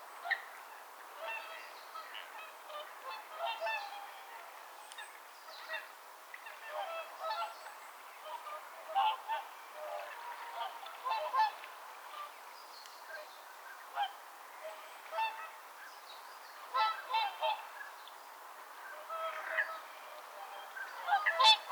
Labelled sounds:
Whooper Swan (Cygnus cygnus)